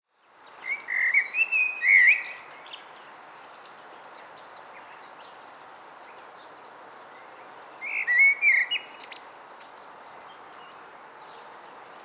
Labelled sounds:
Common Blackbird (Turdus merula)
- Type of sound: song
- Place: Cordes-sur-Ciel, Tarn, Occitanie, France
- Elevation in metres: 220
- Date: 2022-04-02 18:25